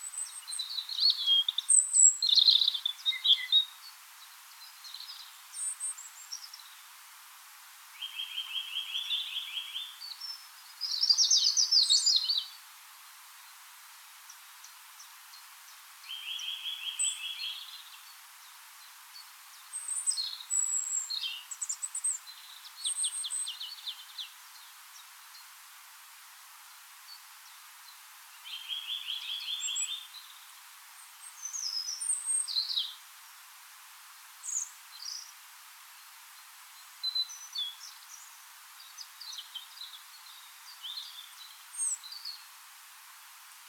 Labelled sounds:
European Robin (Erithacus rubecula)
- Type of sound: song